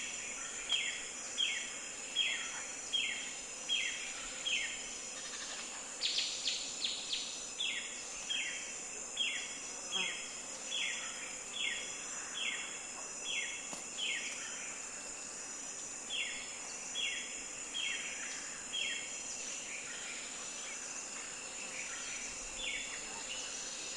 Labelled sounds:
Red-tailed Greenbul (Criniger calurus)
- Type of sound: call